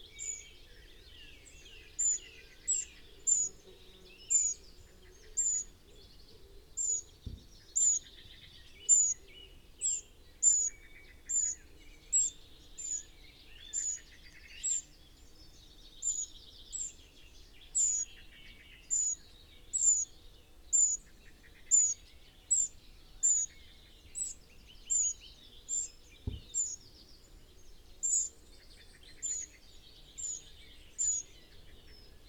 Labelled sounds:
Eurasian Wren (Troglodytes troglodytes)
- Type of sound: call